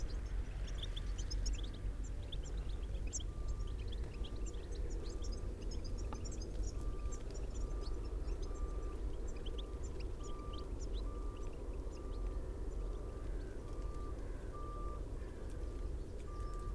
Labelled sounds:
European Goldfinch (Carduelis carduelis)
- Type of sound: call, flight call
- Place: Ryedale District (near West Lutton), North Yorkshire, England, United Kingdom
- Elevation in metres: 100
- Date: 2017-09-17 08:46